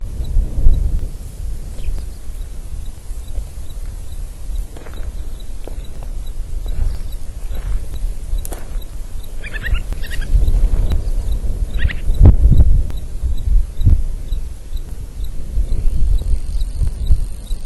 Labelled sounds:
Upland Sandpiper (Bartramia longicauda)
- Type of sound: song
- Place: Guayabo, Uruguay
- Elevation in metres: 240
- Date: 2014-01-09 17:30